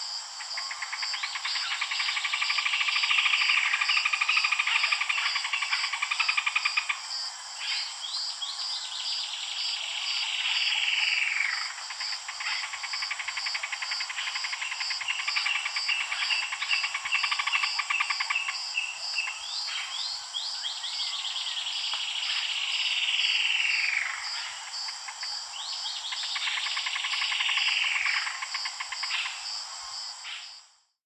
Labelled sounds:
Bamboo Foliage-gleaner (Anabazenops dorsalis)
- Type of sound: rattle